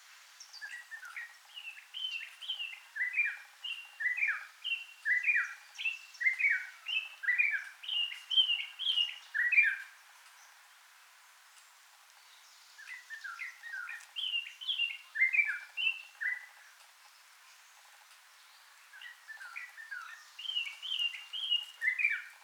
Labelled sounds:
Rüppell's Robin-Chat (Cossypha semirufa)
- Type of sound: imitation, song
- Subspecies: intercedens
- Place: Near Kabete Springs, Lower Kabete, Nairobi County, Kenya
- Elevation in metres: 1800
- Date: 2015-05-02 11:23